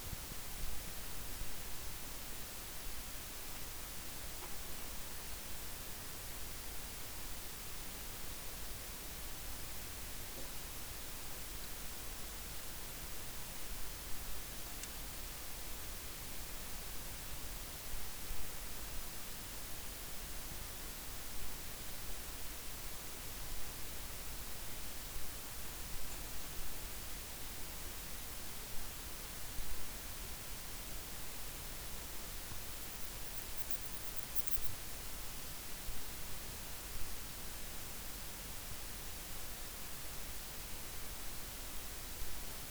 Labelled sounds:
Odontura stenoxypha